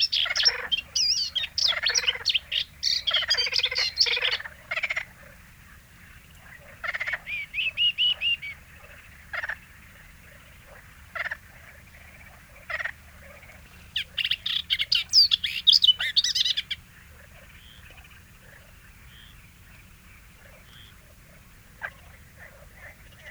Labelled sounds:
Moustached Warbler (Acrocephalus melanopogon)
- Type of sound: song